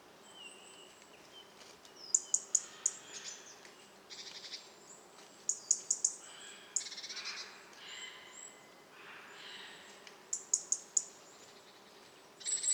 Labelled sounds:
European Robin (Erithacus rubecula)
- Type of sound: call